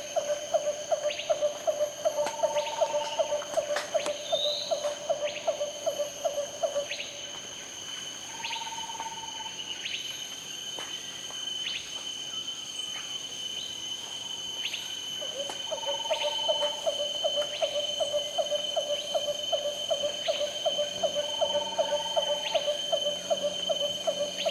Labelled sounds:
Golden-whiskered Barbet (Psilopogon chrysopogon)
- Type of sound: song